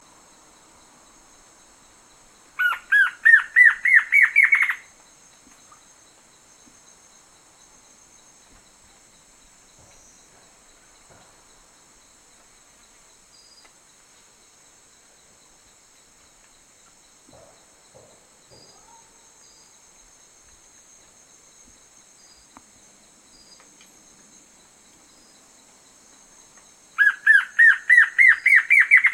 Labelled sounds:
Blackish Antbird (Cercomacroides nigrescens)
- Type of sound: song
- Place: Montsinéry-Tonnegrande, Rivière des Cascades, French Guiana
- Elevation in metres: 10
- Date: 2018-06-11 18:30